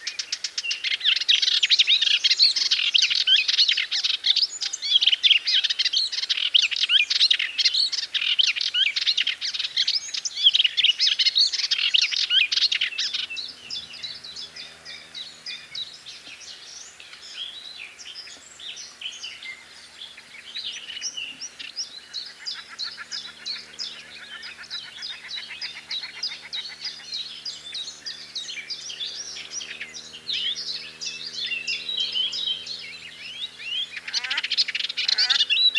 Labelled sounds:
Melodious Warbler (Hippolais polyglotta)
- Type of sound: song